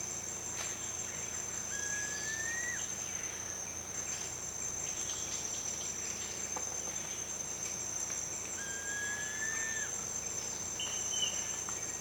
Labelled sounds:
Brown-eared Woodpecker (Pardipicus caroli)
- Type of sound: call
- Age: adult
- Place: Djomo, Bayanga, Sangha-Mbare, Central African Republic
- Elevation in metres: 380
- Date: 2021-01-03 10:30